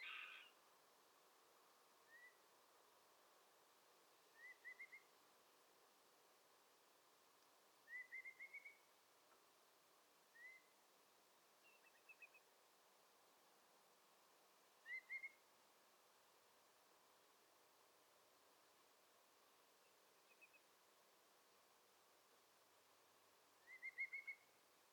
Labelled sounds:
Eurasian Whimbrel (Numenius phaeopus)
- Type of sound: nocturnal flight call